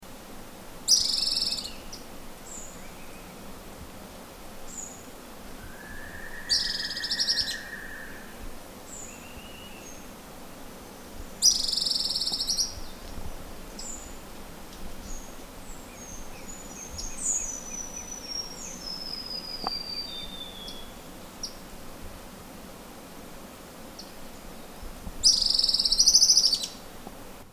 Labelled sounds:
Southern Bristle Tyrant (Pogonotriccus eximius)
- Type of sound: song
- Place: Monte Alegre, Telêmaco Borba, Paraná, Brazil
- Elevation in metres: 850
- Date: 2011-07-31 07:00
- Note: FNJV 29615 - Casa da Floresta